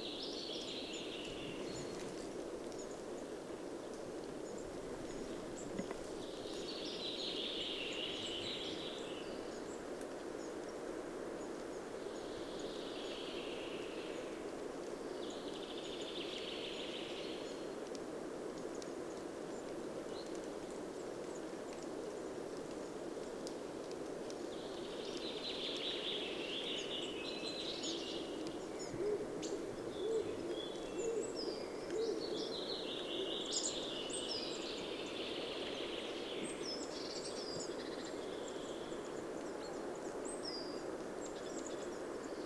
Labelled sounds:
Stock Dove (Columba oenas)
- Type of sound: song